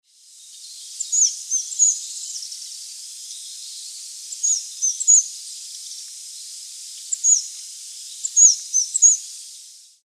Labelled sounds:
Chestnut-vented Conebill (Conirostrum speciosum)
- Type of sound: song
- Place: Acambuco, Tartagal, Salta, Argentina
- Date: 2005-04-10